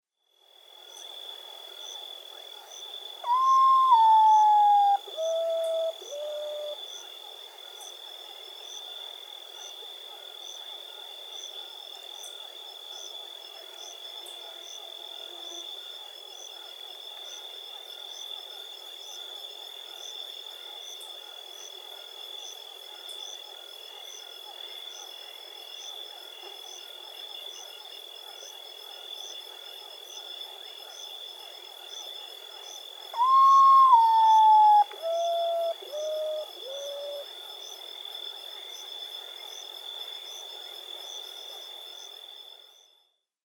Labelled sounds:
Common Potoo (Nyctibius griseus)
- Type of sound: song
- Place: Jacareí, São Paulo, Brazil
- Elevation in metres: 650
- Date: 2012-02-12 19:30